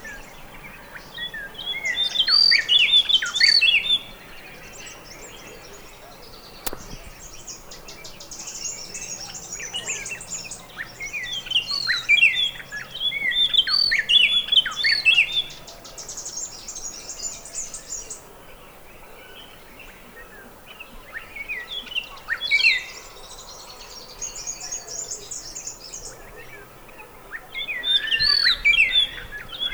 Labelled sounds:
White-browed Robin-Chat (Cossypha heuglini)
- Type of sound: song